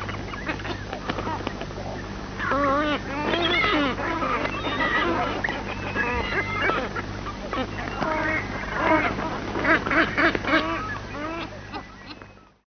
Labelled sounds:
White-faced Ibis (Plegadis chihi)
- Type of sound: call